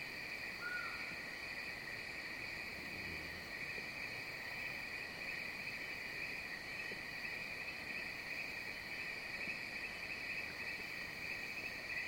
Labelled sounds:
Sao Tome Scops Owl (Otus hartlaubi)
- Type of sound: call
- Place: Caué, São Tomé, Sao Tome
- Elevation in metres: 480
- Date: 2018-01-17 02:00